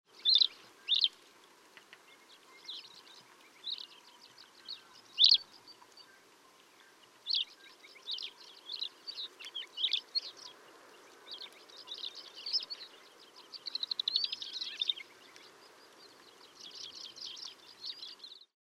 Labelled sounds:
Red-capped Lark (Calandrella cinerea)